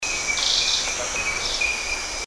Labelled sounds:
Taiga Flycatcher (Ficedula albicilla)
- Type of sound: call
- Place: Nameri National Park, Assam, India
- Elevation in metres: 190
- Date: 2012-11-27 13:30
- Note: Seen well while we were stopped at one of the ranger houses